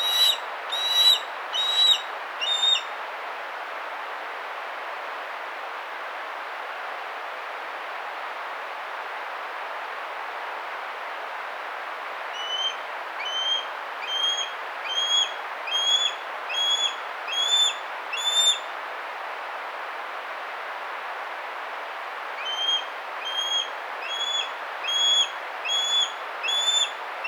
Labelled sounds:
Harris's Hawk (Parabuteo unicinctus)